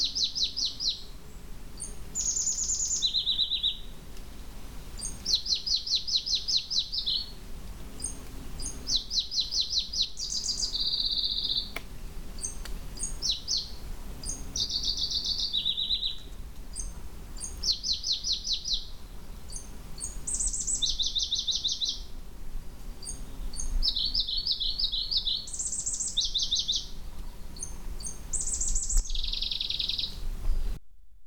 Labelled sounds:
Pallas's Leaf Warbler (Phylloscopus proregulus)
- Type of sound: song